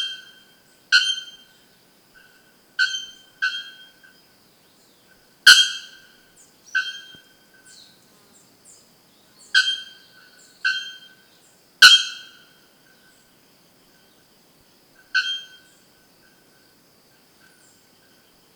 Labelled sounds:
Bare-throated Bellbird (Procnias nudicollis)